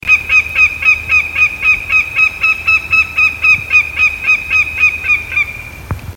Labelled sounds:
Northern Goshawk (Accipiter gentilis)
- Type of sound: alarm call
- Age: adult
- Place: McCall, Valley County, Idaho, United States
- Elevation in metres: 1800
- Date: 2021-06-21 08:00
- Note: Adult very agitated Northern Goshawk. Certainly nesting in the area, came closer and closer to me as I considered how I wish I had a hardhat